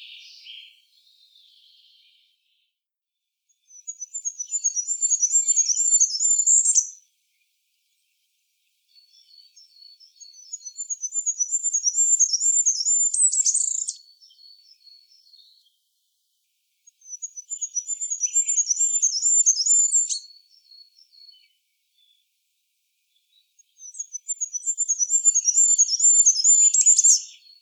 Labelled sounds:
Goldcrest (Regulus regulus)
- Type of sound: song